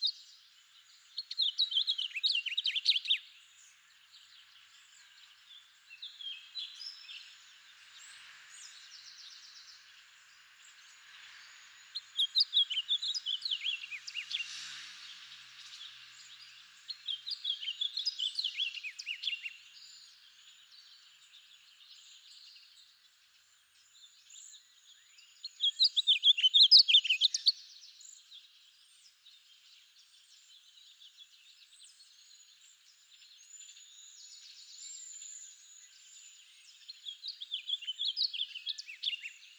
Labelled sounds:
House Finch (Haemorhous mexicanus)
- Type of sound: song